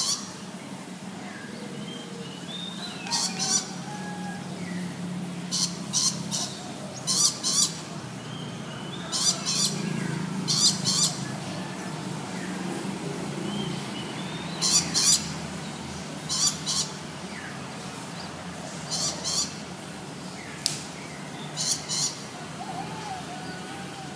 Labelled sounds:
Sunset Lorikeet (Trichoglossus forsteni)
- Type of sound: call